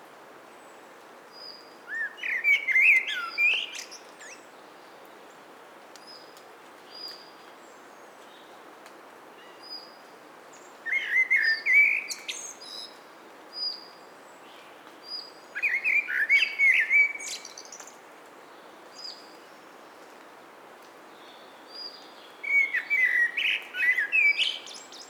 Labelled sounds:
Common Blackbird (Turdus merula)
- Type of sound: song